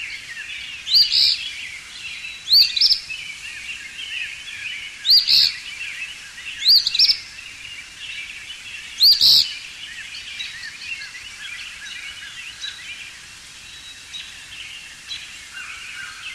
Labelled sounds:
Eastern Phoebe (Sayornis phoebe)
- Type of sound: song
- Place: Greenville, PA, United States
- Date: 2006-05-14 9:10